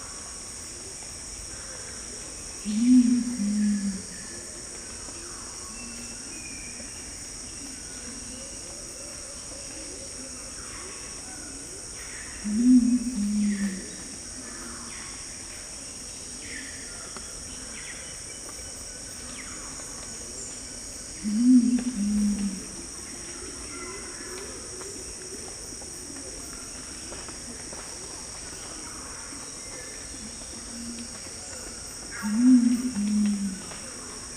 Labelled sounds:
Pinon's Imperial Pigeon (Ducula pinon)
- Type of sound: song